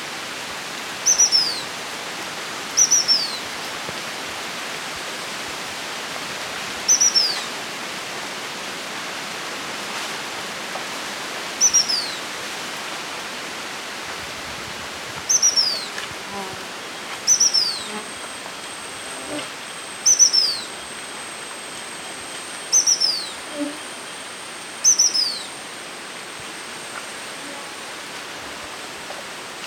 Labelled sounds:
Ruddy-tailed Flycatcher (Terenotriccus erythrurus)